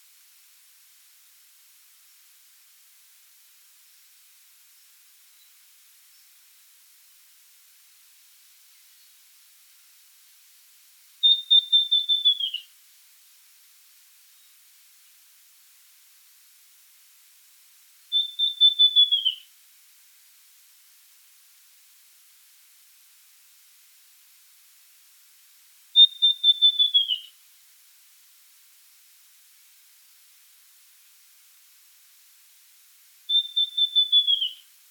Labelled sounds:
Southern Chestnut-tailed Antbird (Sciaphylax hemimelaena)
- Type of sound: song